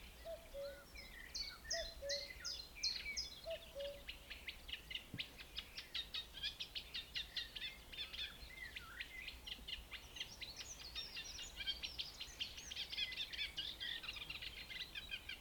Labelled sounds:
Eurasian Reed Warbler (Acrocephalus scirpaceus)
- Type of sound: song
- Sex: male
- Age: adult
- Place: Arrondissement de Châlons-en-Champagne (near Belval-en-Argonne), Marne, Grand Est, France
- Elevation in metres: 160
- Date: 2022-06-01 20:38